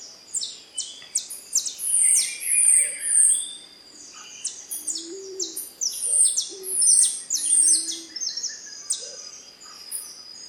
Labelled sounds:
Saffron Finch (Sicalis flaveola)
- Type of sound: song